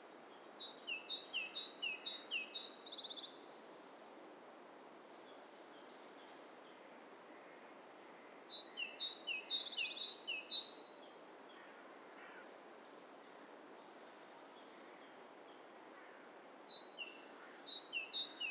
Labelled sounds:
Great Tit (Parus major)
- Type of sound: song